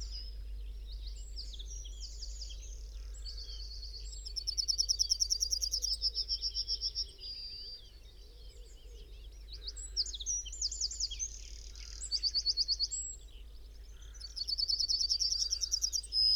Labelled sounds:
Yellowhammer (Emberiza citrinella)
- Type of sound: song